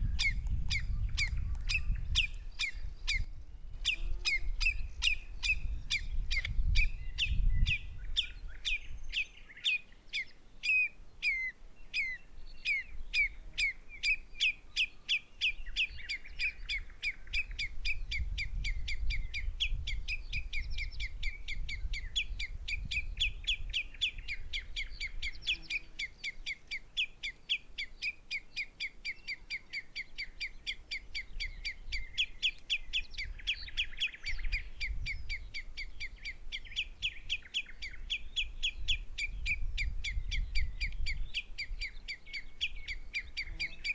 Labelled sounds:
Common Redshank (Tringa totanus)
- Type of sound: alarm call